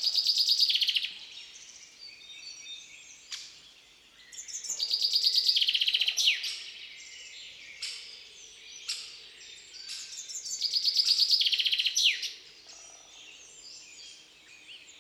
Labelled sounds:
Common Chaffinch (Fringilla coelebs)
- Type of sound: song